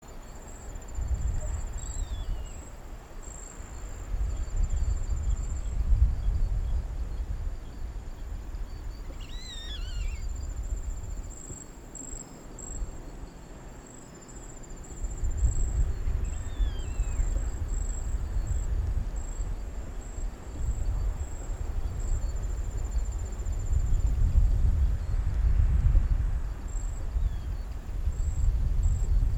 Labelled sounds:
West Indian Whistling Duck (Dendrocygna arborea)
- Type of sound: flight call
- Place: Puerto Plata, Dominican Republic
- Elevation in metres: 60
- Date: 2015-01-25 19:00